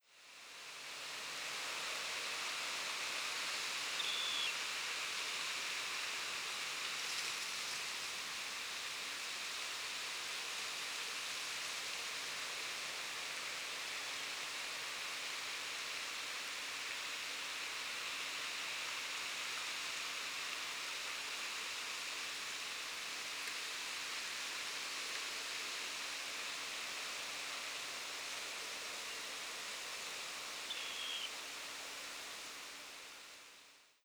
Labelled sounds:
Dunlin (Calidris alpina)
- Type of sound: nocturnal flight call
- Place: Kindagatan 12, Kisa, Kinda Municipality, Östergötlands län, Sweden
- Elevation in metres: 140
- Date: 2023-08-19 00:00